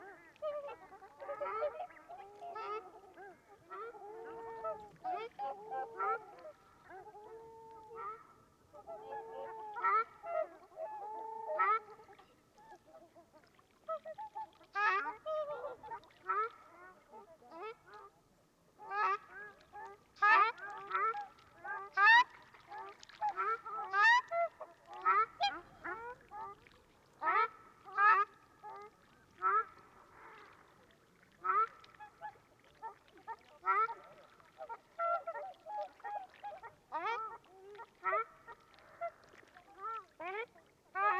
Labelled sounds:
Whooper Swan (Cygnus cygnus)
- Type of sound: song
- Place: Zavkhan, Uvs, Mongolia
- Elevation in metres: 1100
- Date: 2022-09-06 07:30